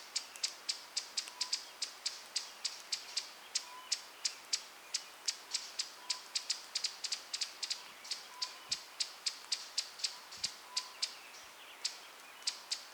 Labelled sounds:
Pale Thrush (Turdus pallidus)